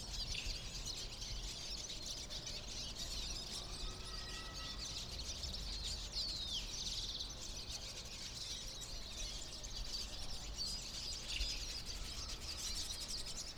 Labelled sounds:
Hooded Siskin (Spinus magellanicus)